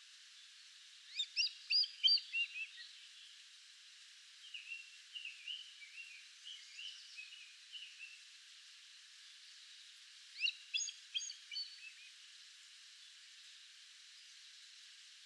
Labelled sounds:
Common Black Hawk (Buteogallus anthracinus)
- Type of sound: call